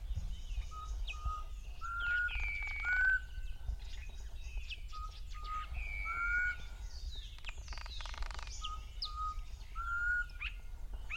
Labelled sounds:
Black Cuckoo (Cuculus clamosus)
- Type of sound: song
- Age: adult
- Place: Wild Fig Farm, Wild Fig Country Estate, South Africa
- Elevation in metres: 900
- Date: 2018-12-31 10:00